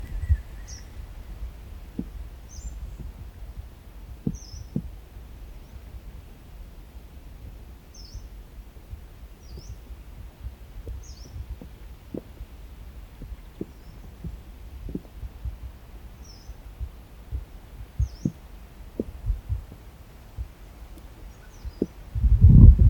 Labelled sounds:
Yellow-browed Warbler (Phylloscopus inornatus)
- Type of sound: call
- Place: Espeland øst (near Bergen), Bergen, Vestland, Norway
- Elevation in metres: 20
- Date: 2021-10-02 09:00